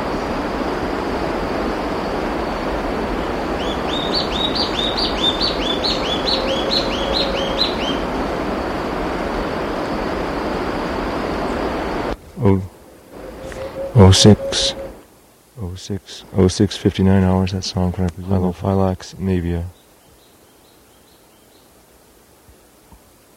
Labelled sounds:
Spot-backed Antbird (Hylophylax naevius)
- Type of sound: song